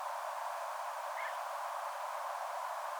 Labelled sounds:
Little Bittern (Ixobrychus minutus)
- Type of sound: flight call
- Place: Savigny-sur-Orge, Essonne, Île-de-France, France
- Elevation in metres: 50
- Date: 2018-08-31 00:00
- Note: 1 call in flight during night migration at 23h57